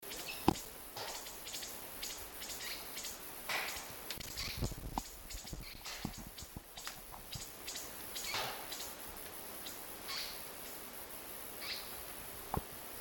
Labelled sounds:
Cabanis's Wren (Cantorchilus modestus)
- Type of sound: alarm call
- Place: Moropotente, Estelí., Nicaragua
- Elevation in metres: 1100
- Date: 2014-07-14 13:30